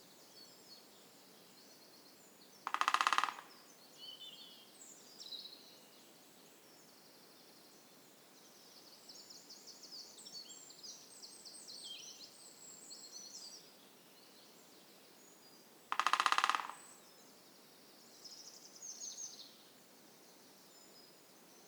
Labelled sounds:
Great Spotted Woodpecker (Dendrocopos major)
- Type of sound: drumming
- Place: Burrs Wood, Derbyshire, England, United Kingdom
- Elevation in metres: 260
- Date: 2015-04-07 08:00